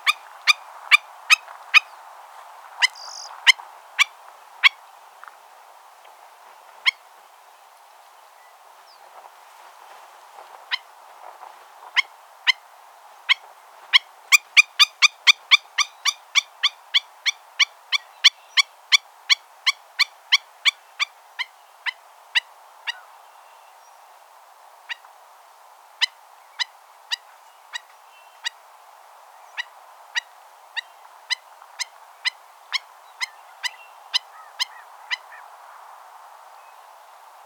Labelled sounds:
Black-necked Stilt (Himantopus mexicanus)